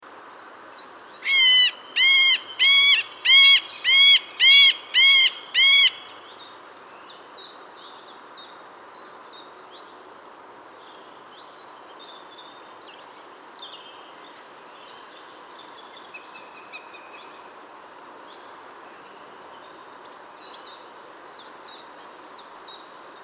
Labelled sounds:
Middle Spotted Woodpecker (Dendrocoptes medius)
- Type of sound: song
- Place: Zoniënwoud, Watermaal-Bosvoorde, Belgium
- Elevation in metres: 110
- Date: 2017-03-24